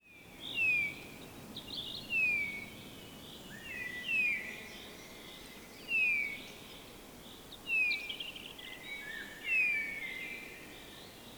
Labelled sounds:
Eurasian Bullfinch (Pyrrhula pyrrhula)
- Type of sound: call, song
- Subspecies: europaea
- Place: La Fage-Montivernoux, Lozère, Languedoc-Roussillon Midi-Pyrénées, France
- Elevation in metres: 1200
- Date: 2016-06-05 12:35